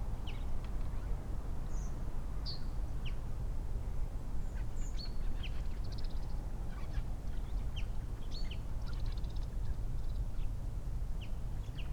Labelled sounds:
Redwing (Turdus iliacus)